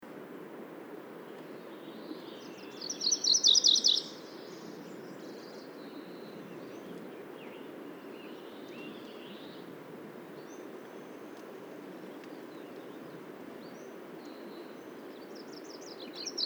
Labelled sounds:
MacGillivray's Warbler (Geothlypis tolmiei)
- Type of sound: song
- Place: Kingston Canyon, Lander County, Nevada, United States
- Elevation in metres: 2200
- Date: 2022-06-22 06:50